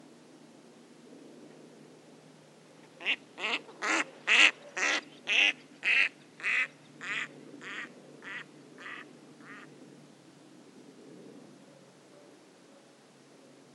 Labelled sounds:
Mallard (Anas platyrhynchos)
- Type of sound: nocturnal flight call
- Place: Tacumshane, Wexford, County Wexford, Ireland
- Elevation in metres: 0
- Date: 2022-03-31 05:00